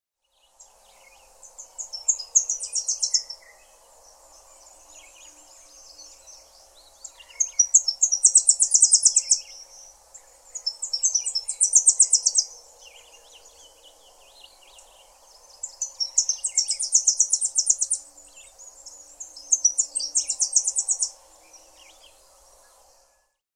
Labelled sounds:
Tennessee Warbler (Leiothlypis peregrina)